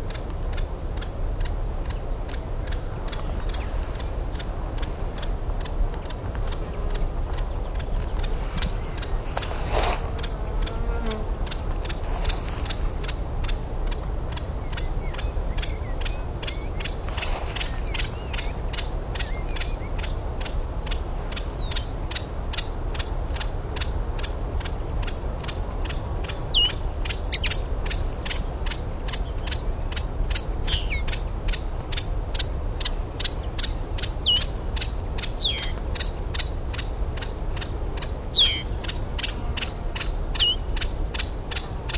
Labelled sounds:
Barbary Partridge (Alectoris barbara)
- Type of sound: alarm call